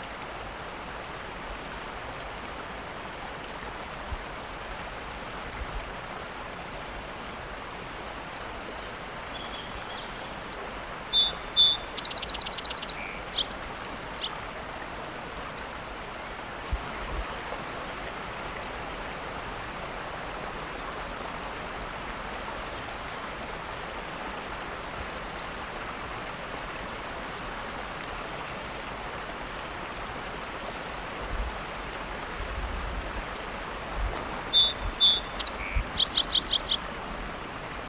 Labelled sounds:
Song Sparrow (Melospiza melodia)
- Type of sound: song